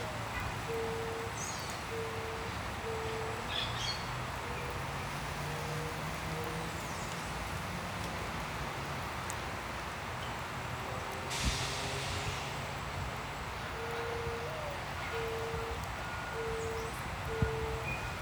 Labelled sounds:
Zenaida Dove (Zenaida aurita)
- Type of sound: song